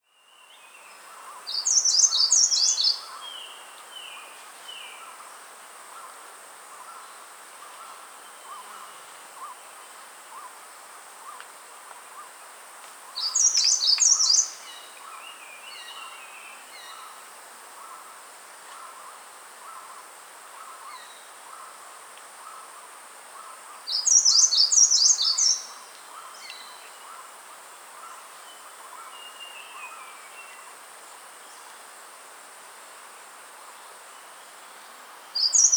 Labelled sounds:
Davison's Leaf Warbler (Phylloscopus intensior)
- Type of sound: call, song
- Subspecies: muleyitensis
- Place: Doi Lang West Slope, Doi Pha Hom Pok National Park, Fang, Chiang Mai, Thailand
- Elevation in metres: 1700
- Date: 2021-03-23 15:50